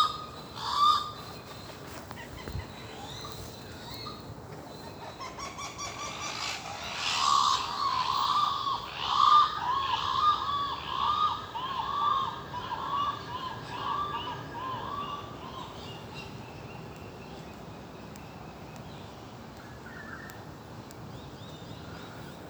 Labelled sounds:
Channel-billed Cuckoo (Scythrops novaehollandiae)